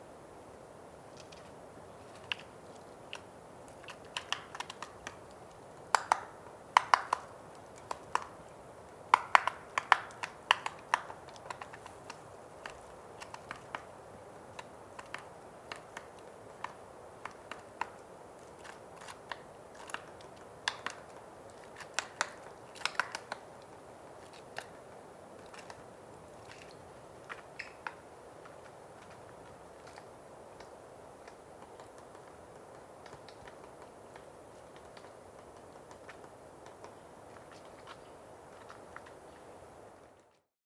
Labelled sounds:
Black-backed Woodpecker (Picoides arcticus)